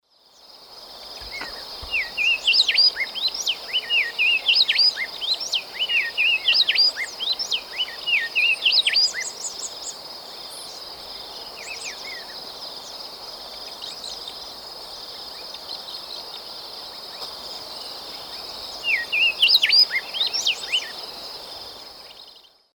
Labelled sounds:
Speckle-breasted Wren (Pheugopedius sclateri)
- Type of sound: song
- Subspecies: sclateri
- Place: Zamora-Chinchipe: El Chorro area, SE of Zumba, Ecuador
- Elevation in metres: 1000